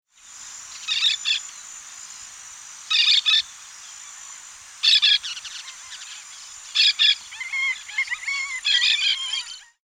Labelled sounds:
White-winged Parakeet (Brotogeris versicolurus)
- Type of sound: call
- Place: Padre Island near Cumaceba lodge, Loreto, Peru
- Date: 2010-07-30 7:30